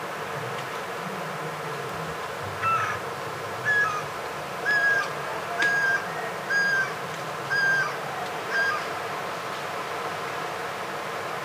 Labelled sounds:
Great Spotted Cuckoo (Clamator glandarius)
- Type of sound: nocturnal flight call
- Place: Montpellier, Hérault, Occitanie, France
- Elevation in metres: 40
- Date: 2023-02-22 22:34